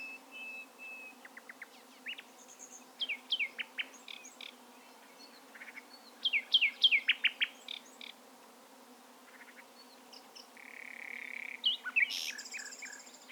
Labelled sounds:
Common Nightingale (Luscinia megarhynchos)
- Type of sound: song